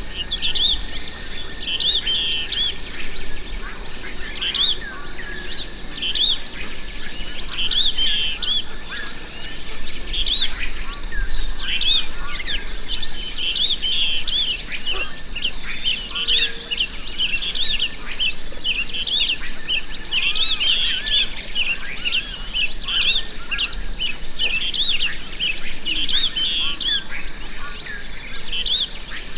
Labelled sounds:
Yellow-bellied Elaenia (Elaenia flavogaster)
- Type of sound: dawn song